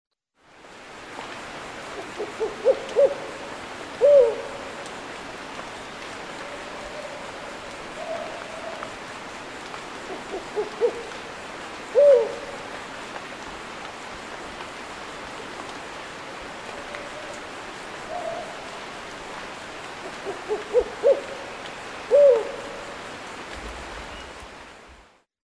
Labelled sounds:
Rufous-banded Owl (Strix albitarsis)
- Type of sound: song
- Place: Napo: 'Cabañas San Isidro', 1-2 km SW Cosanga, Ecuador
- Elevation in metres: 2100